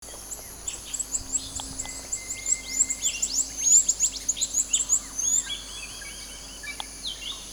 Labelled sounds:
Fiery Minivet (Pericrocotus igneus)
- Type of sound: pair in flight
- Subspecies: igneus
- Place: Banding Dam area, logging road, Perak, Malaysia
- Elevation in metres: 322
- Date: 2010-09-04 09:40